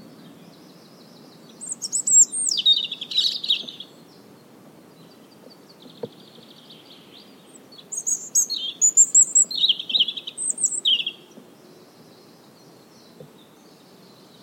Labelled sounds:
European Robin (Erithacus rubecula)
- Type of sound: song